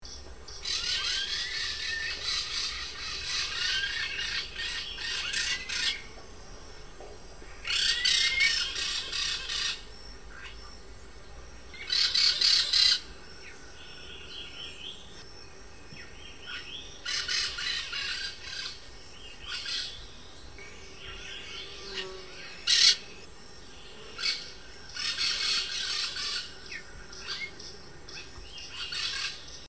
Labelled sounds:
Brown-throated Parakeet (Eupsittula pertinax)
- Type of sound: call
- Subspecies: surinama
- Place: Awala-Yalimapo, digue, French Guiana
- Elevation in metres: 2
- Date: 2006-06-17